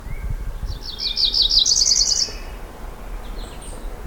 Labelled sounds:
Cerulean Warbler (Setophaga cerulea)
- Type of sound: song
- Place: Michigan, Waterloo SRA, United States
- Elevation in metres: 250
- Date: 2008-05-23 11:00